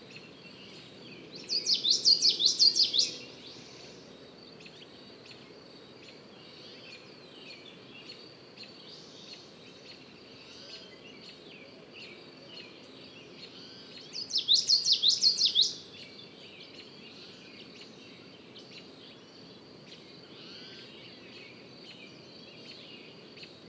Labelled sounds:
Common Yellowthroat (Geothlypis trichas)
- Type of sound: song